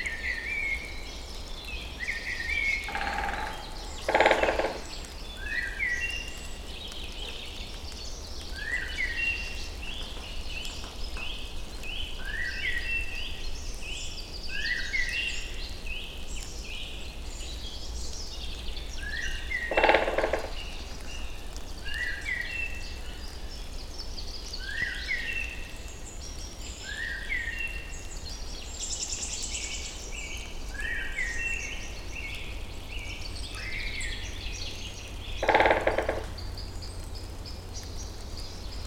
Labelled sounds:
Great Spotted Woodpecker (Dendrocopos major)